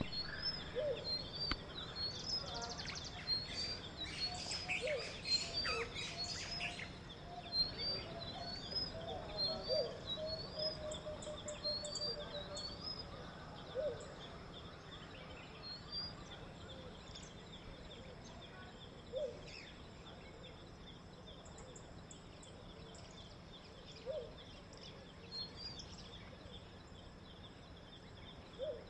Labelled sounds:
Black-cheeked Waxbill (Brunhilda charmosyna)
- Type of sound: song
- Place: Buffalo Springs and Samburu Reserves, Isiolo, Kenya
- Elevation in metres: 850
- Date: 2015-04-05 07:00